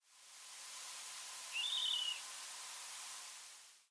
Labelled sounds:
Water Rail (Rallus aquaticus)
- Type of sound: nocturnal flight call
- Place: Lunteren, Ede, Gelderland, Netherlands
- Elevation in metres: 10
- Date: 2020-03-18 01:00